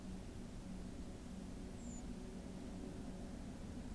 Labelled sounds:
Redwing (Turdus iliacus)
- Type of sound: flight call
- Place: Culemborg, Culemborg, Gelderland, Netherlands
- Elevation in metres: 0
- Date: 2018-09-28 23:00